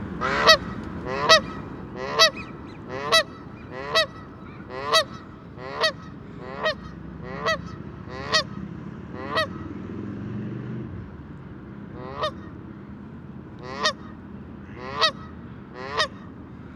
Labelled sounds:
Canada Goose (Branta canadensis)
- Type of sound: call
- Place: Kitslano Beach, Canada
- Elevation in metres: 10
- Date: 2020-02-28 11:30